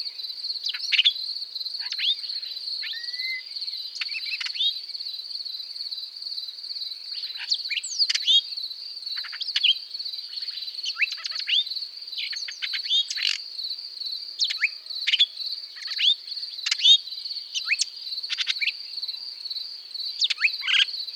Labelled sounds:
Hooded Oriole (Icterus cucullatus)